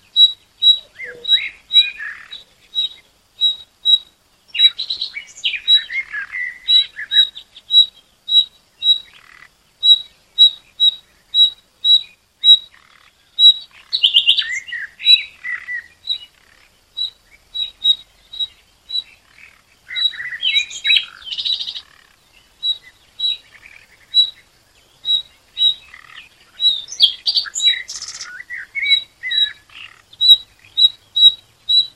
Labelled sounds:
Common Nightingale (Luscinia megarhynchos)
- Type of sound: call